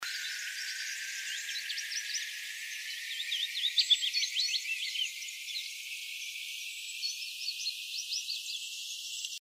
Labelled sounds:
Willow Warbler (Phylloscopus trochilus)
- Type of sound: subsong
- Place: parque del alamillo, sevilla, andalucía, Spain
- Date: 2015-04-10
- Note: Migrant male. Urban park with natural vegetation and two lagoons. Un macho migratorio en descanso. Un gran parque periurbano con mucha vegetación autóptona y dos lagunas